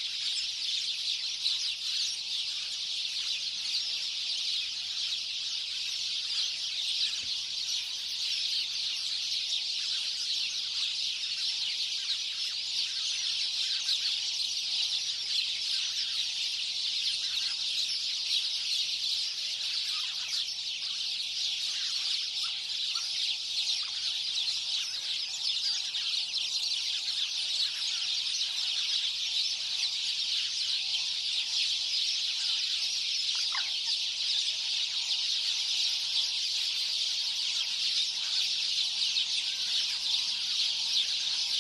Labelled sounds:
Spanish Sparrow (Passer hispaniolensis)